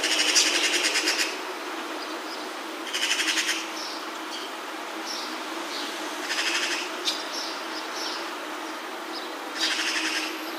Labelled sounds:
Eurasian Magpie (Pica pica)
- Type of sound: call